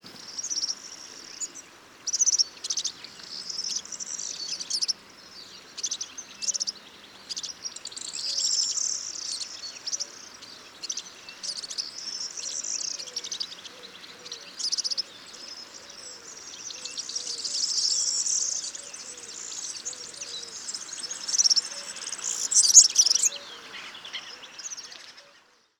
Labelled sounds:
European Serin (Serinus serinus)
- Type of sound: call
- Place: PN de Monfrague, Extremadura, Spain
- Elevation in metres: 280
- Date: 2013-04-04 05:51